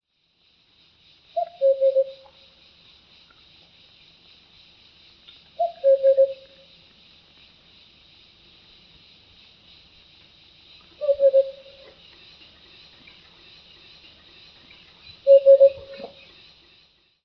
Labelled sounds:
Sunda Cuckoo (Cuculus lepidus)
- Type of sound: song
- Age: adult
- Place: Fraser's Hill (Telecom loop), Pahang, Malaysia
- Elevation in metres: 1300
- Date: 2022-05-11 10:00